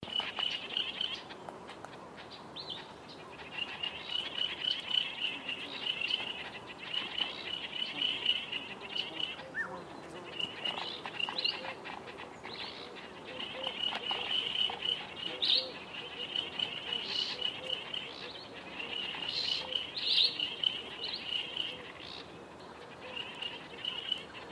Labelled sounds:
Cape Batis (Batis capensis)
- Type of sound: song
- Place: Port Alfred, Western District, Eastern Cape, South Africa
- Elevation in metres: 260
- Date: 2018-06-02 13:00
- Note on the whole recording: A small flock of these batises seen flitting through trees and calling while foraging in early winter